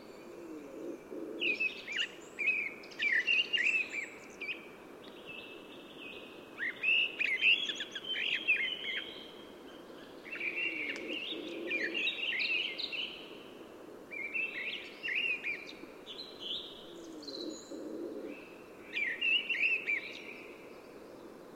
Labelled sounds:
Mistle Thrush (Turdus viscivorus)
- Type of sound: song